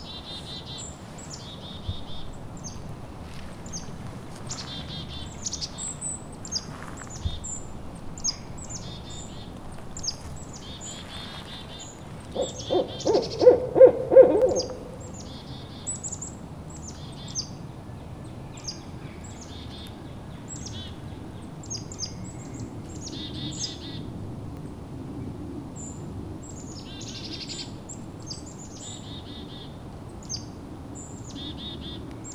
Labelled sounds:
Barred Owl (Strix varia)